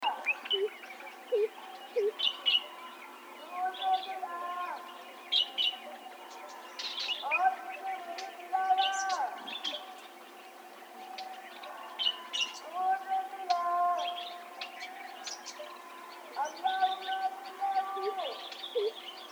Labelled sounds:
Greater Coucal (Centropus sinensis)
- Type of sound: song
- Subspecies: parroti
- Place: 47km west of Bhuj, Kutch, Gujarat, India
- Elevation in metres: 180
- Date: 2013-01-29 06:40